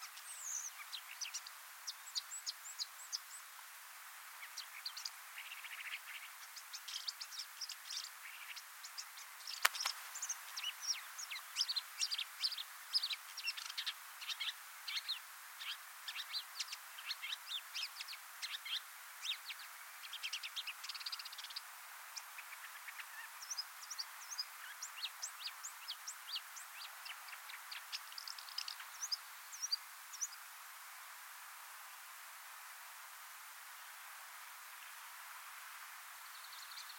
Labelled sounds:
Red-backed Shrike (Lanius collurio)
- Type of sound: song